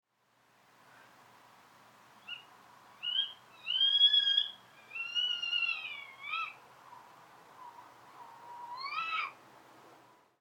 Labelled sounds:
Tawny Owl (Strix aluco)
- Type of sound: call, nocturnal flight call
- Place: Acquapendente, Province of Viterbo, Lazio, Italy
- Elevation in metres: 400
- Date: 2023-10-31 22:00